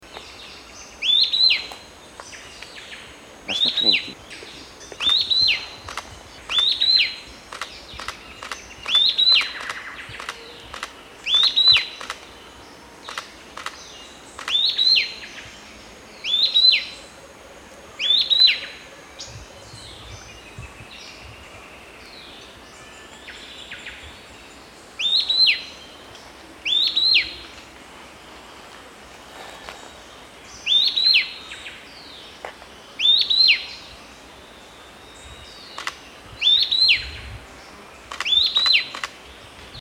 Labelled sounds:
Dot-backed Antbird (Hylophylax punctulatus)
- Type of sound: song
- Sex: male
- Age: adult
- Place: Rio Javarí, AM. Reserva Natural Palmarí, Brazil
- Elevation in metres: 80
- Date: 2020-09-20 08:00